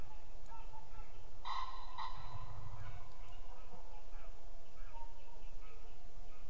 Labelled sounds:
Common Pheasant (Phasianus colchicus)
- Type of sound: song
- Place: Gmina Jeziorzany (near Blizocin), Lubartów County, Lublin Voivodeship, Poland
- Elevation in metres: 130
- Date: 2022-04-22 21:05
- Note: automatic record SM4, wet area